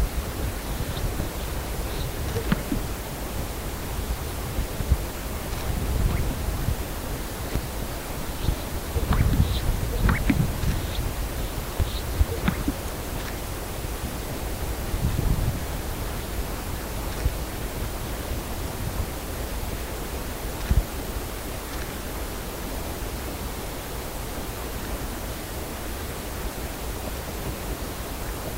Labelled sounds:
Sage Grouse (Centrocercus urophasianus)
- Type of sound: Song?